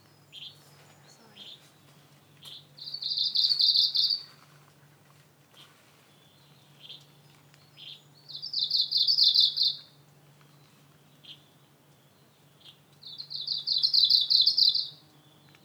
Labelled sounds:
Japanese Leaf Warbler (Phylloscopus xanthodryas)
- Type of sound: song